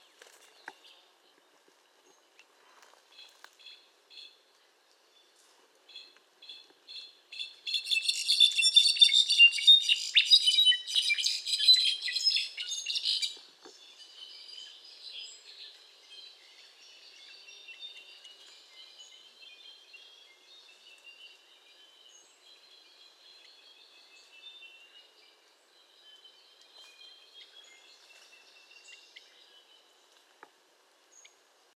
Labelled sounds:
Brown-backed Solitaire (Myadestes occidentalis)
- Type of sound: song